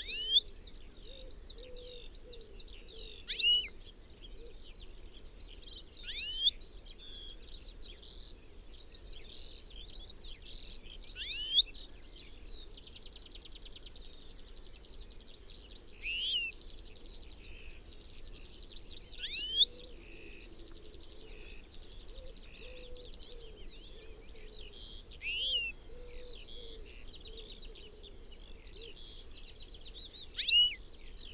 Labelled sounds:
European Goldfinch (Carduelis carduelis)